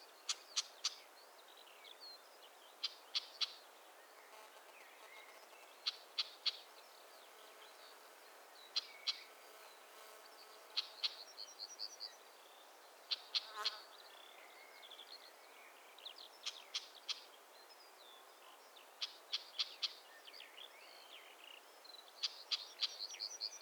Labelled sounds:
Red-backed Shrike (Lanius collurio)
- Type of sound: alarm call
- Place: Kudowa-Zdrój, kłodzki, Województwo dolnośląskie, Poland
- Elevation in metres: 360
- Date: 2020-06-26 18:15